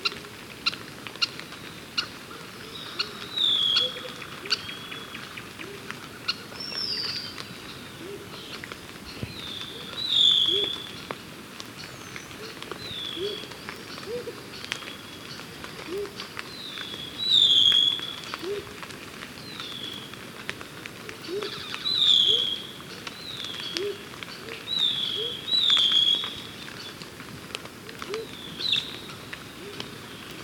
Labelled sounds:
Plumbeous-backed Thrush (Turdus reevei)
- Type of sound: call